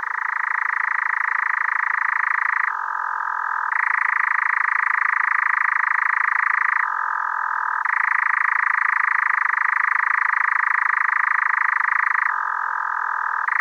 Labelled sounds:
European Nightjar (Caprimulgus europaeus)